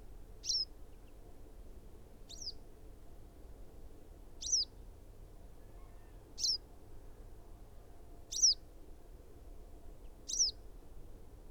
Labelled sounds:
Western Yellow Wagtail (Motacilla flava)